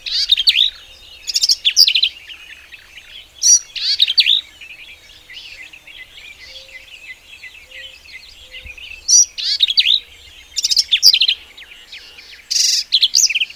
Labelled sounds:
Black-capped Vireo (Vireo atricapilla)
- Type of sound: song